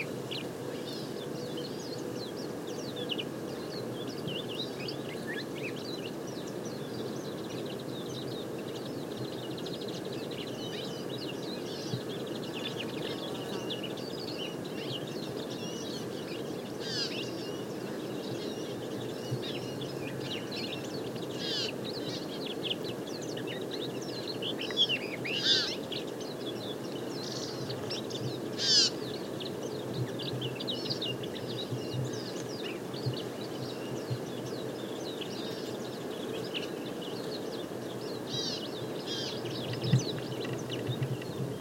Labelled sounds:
Yellow-fronted Canary (Crithagra mozambica)
- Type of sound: song